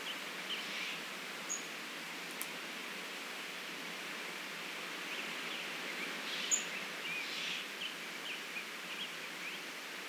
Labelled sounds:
Cordilleran Flycatcher (Empidonax occidentalis)
- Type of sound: call